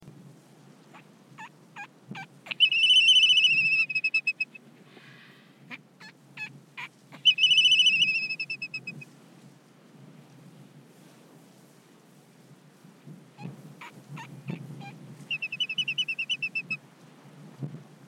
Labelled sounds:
Laysan Albatross (Phoebastria immutabilis)
- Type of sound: duet
- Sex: female, male
- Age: adult
- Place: Isla Clarion, Mexico
- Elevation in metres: 10
- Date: 2022-03-05 15:30